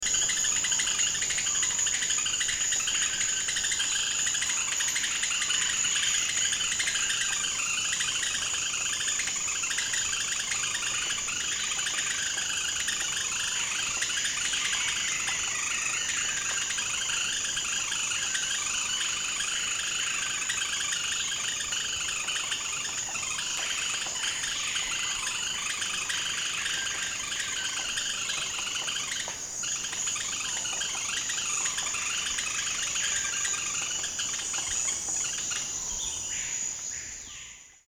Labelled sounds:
Plain-brown Woodcreeper (Dendrocincla fuliginosa)
- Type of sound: song
- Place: Maripasoula, Grand Inini, French Guiana
- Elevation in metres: 90
- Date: 2011-10-01